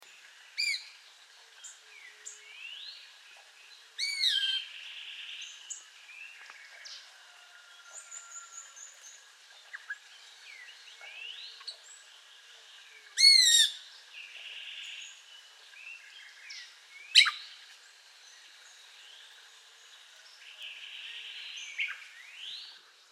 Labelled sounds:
Blue Mockingbird (Melanotis caerulescens)
- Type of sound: phrases
- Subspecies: caerulescens
- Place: Copala, Concordia, Sinaloa, Mexico
- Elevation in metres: 500
- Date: 2019-04-20 07:43
- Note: two birds, perhaps imitating Gray Hawk??